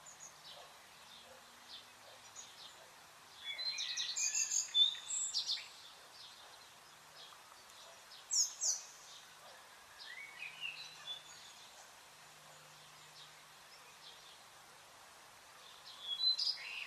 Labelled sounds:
Common Redstart (Phoenicurus phoenicurus)
- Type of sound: song